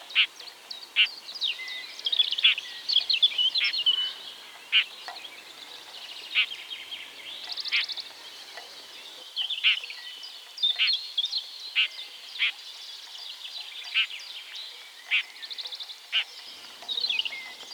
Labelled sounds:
Red-backed Shrike (Lanius collurio)
- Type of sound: call, flight call
- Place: Forêt Domaniale des Trois Pignons (near Arbonne-la-Forêt), Seine-et-Marne, Île-de-France, France
- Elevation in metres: 70
- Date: 2019-05-19 07:00